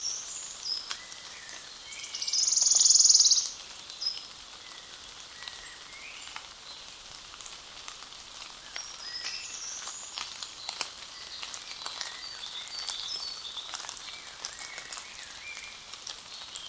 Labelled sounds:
Wood Warbler (Phylloscopus sibilatrix)
- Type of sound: song
- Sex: male
- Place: Vouillé, Vienne, Nouvelle-Aquitaine, France
- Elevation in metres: 140
- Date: 2018-05-22 21:00
- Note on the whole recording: Mixed forest / hardwood parcel (oaks and beeches). In the rain, song from a breeding male